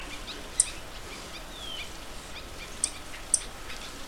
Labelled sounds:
Black Jacobin (Florisuga fusca)
- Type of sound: call
- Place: Itatiaia National Park, Rio de Janeiro, Brazil
- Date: 2004-07-29 16:00
- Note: ID certainty 100%. (Archiv. tape 327 side A track 12 seq. C)